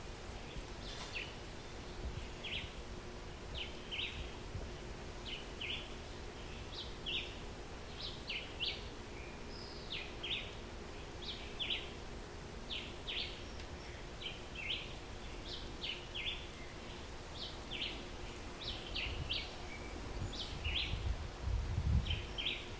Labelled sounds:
Black-whiskered Vireo (Vireo altiloquus)
- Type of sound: song